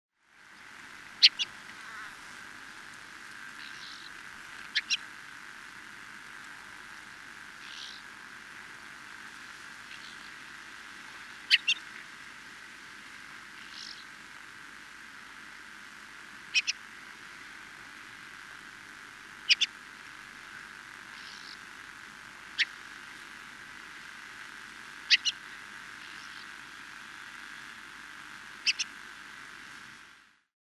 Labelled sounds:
Moorland Chat (Pinarochroa sordida)
- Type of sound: call
- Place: Dinsho wetlands, Ethiopia
- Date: 2015-12-09 13:00